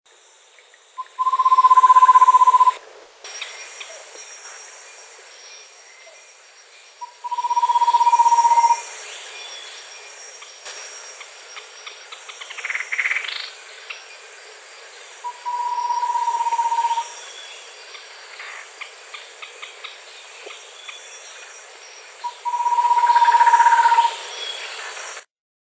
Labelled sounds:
Grey-hooded Babbler (Cyanoderma bicolor)
- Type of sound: song
- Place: Danum Valley Field Centre, Danum Valley, Sabah, Borneo, Malaysia
- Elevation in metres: 160
- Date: 2000-09-07 00:00